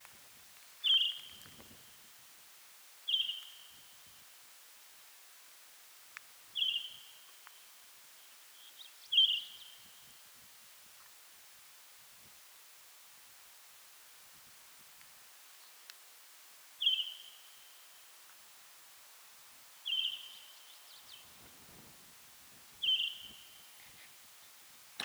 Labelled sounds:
Blackstart (Oenanthe melanura)
- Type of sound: song
- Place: Dahab, South Sinai Governorate, Wadi Qnai, Egypt
- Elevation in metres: 90
- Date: 1024-03-04 09:14